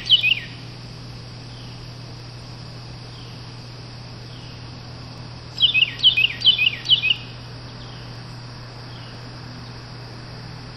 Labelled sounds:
Carolina Wren (Thryothorus ludovicianus)
- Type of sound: song